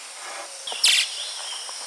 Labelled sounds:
Grey-breasted Martin (Progne chalybea)
- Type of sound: flight call
- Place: Sani Lodge, Sucumbíos, Ecuador
- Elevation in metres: 240
- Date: 2019-05-24 08:30